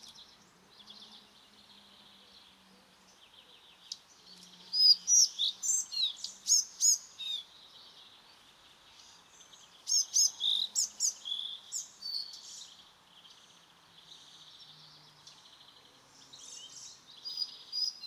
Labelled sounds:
Collared Flycatcher (Ficedula albicollis)